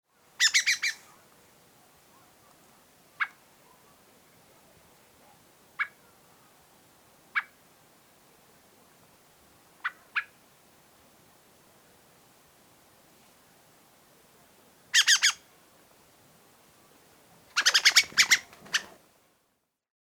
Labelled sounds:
Naumann's Thrush (Turdus naumanni)
- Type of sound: alarm call, call, flight call
- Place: Beijing, Beijing Shi, China
- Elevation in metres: 400
- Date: 2020-01-26 15:30